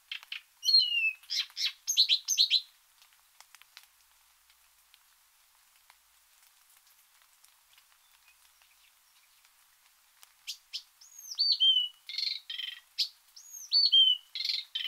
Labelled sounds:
Blyth's Reed Warbler (Acrocephalus dumetorum)